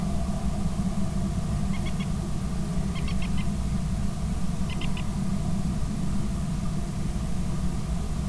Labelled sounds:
Common Moorhen (Gallinula chloropus)
- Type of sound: nocturnal flight call
- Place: Great Britain (near Filey), North Yorkshire, England, United Kingdom
- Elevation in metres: 40
- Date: 2021-03-30 00:30